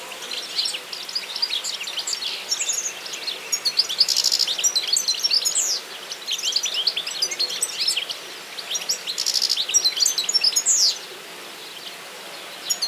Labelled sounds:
European Goldfinch (Carduelis carduelis)
- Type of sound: song
- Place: Tierra de Barros (near Hornachos), Badajoz, Extremadura, Spain
- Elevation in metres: 650
- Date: 2020-05-25 11:30
- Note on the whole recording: High-pass 1000hz Normalized -3db